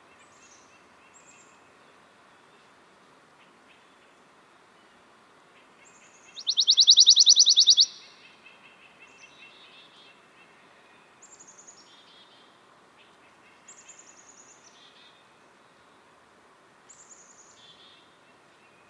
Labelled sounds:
Pine Warbler (Setophaga pinus)
- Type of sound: song